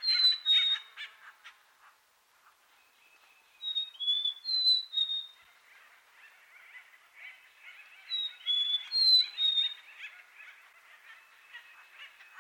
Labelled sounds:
Mountain Chickadee (Poecile gambeli)